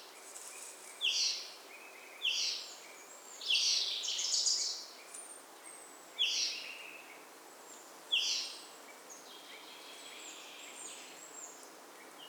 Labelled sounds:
Common Chaffinch (Fringilla coelebs)
- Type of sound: call